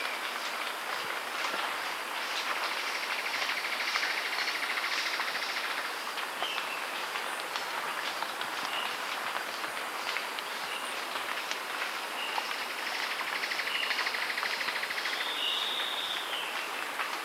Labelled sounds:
Alagoas Foliage-gleaner (Philydor novaesi)